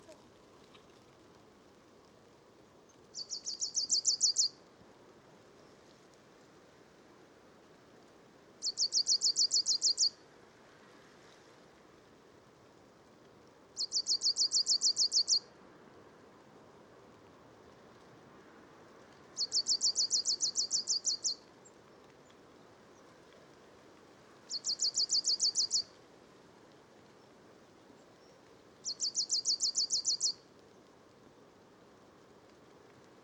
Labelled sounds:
Coal Tit (Periparus ater)
- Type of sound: song
- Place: Farsid (near Rostellan), Cork, County Cork, Ireland
- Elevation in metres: 10
- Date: 2022-04-02 17:00